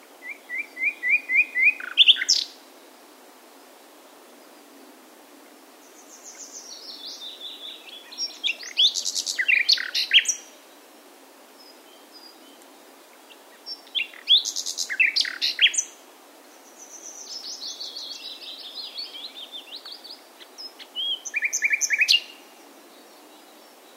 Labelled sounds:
Common Nightingale (Luscinia megarhynchos)
- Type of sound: song